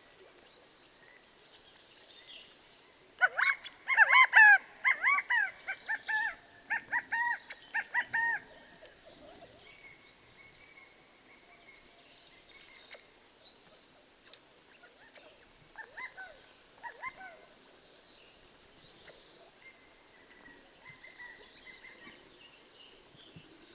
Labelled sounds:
California Quail (Callipepla californica)